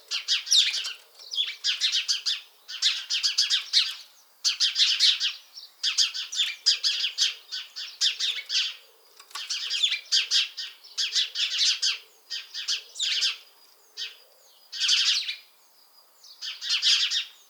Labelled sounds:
House Sparrow (Passer domesticus)
- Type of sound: song